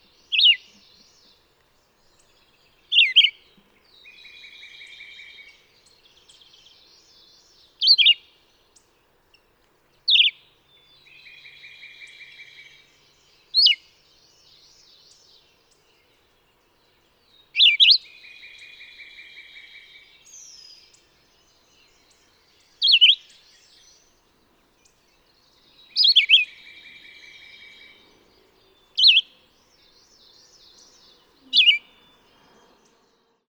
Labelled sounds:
Red-eyed Vireo (Vireo olivaceus)
- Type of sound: song